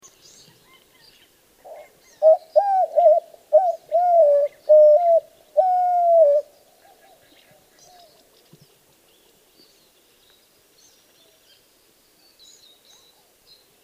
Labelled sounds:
White-winged Dove (Zenaida asiatica)
- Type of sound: song
- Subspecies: mearnsi
- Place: Arroyo La Bocana, Ensenada, Baja California, Mexico
- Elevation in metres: 300
- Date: 2021-04-21 07:42